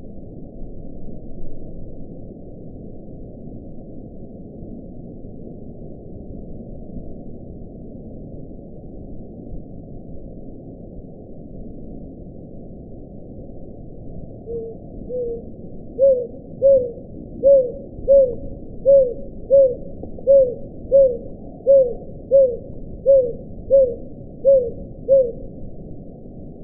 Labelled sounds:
Narina Trogon (Apaloderma narina)
- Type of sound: song